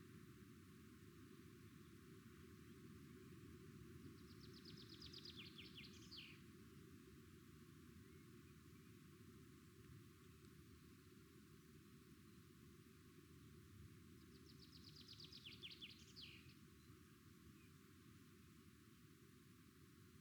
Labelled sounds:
Common Chaffinch (Fringilla coelebs)